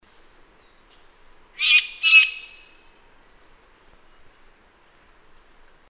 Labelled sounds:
Crescent-caped Lophorina (Lophorina niedda)
- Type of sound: call
- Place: Arfak Mountain Trek, Ciraubri camp, Irian Jaya Barat, Indonesia
- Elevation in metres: 1600
- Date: 2009-07-18 14:00